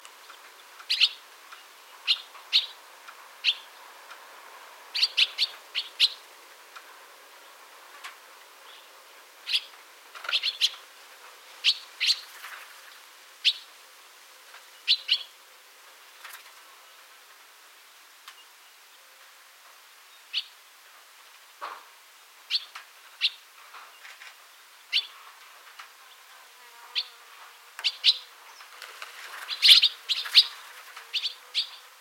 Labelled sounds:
Angolan Swallow (Hirundo angolensis)
- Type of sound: call
- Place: Igumbilo Ranch, Makete, Njombe, Mbeya Region, Tanzania
- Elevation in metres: 2600
- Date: 2018-12-26 10:30
- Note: H5 Telinga MKII